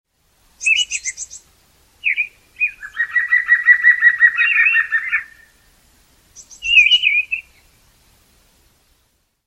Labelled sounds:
European Green Woodpecker (Picus viridis)
- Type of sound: call
- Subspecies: karelini
- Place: Prechnika, Strelcha, Pazardzhik Province, Bulgaria
- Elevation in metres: 600
- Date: 2017-03-06 15:42